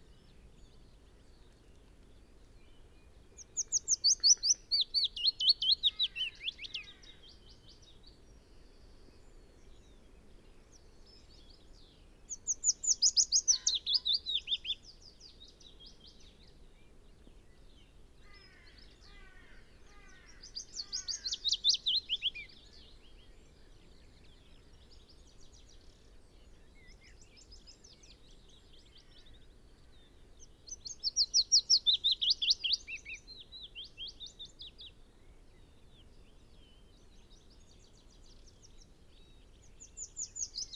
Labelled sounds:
Willow Warbler (Phylloscopus trochilus)
- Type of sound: song